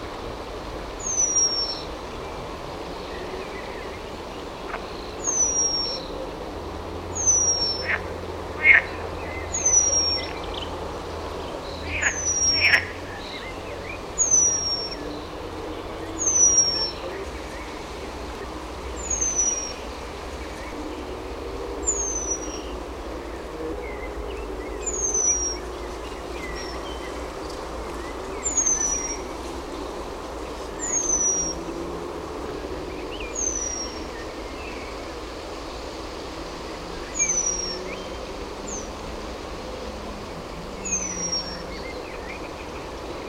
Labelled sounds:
Eurasian Penduline Tit (Remiz pendulinus)
- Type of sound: call